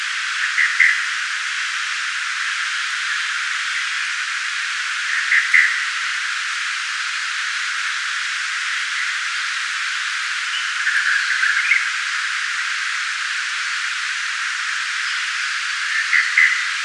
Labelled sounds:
Little Greenbul (Eurillas virens)
- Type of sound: call
- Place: Mafuta_camp_site_forest_edge_near_Mafuta_village_South_Ukingu_(aka_Nguru)_Tanzania, Tanzania
- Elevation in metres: 603
- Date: 2021-08-13 9:06